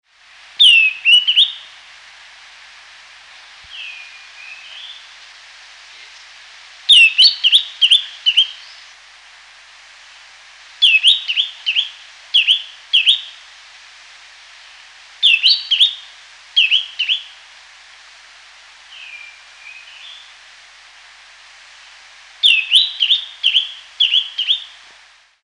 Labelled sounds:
Greenish Schiffornis (Schiffornis virescens)
- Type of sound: song
- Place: PP Cruce Caballero, Misiones, Argentina
- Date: 1997-11-09